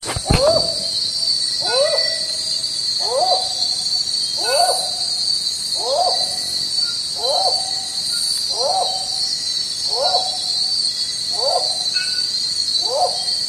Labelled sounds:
Black-banded Owl (Strix huhula)
- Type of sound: call, song
- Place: camp Aya, Trinité Nature Reserve, French Guiana
- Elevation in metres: 150
- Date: 2015-11-09 22:00
- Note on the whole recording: call (first notes cut off), then song by the same individual / noise reduced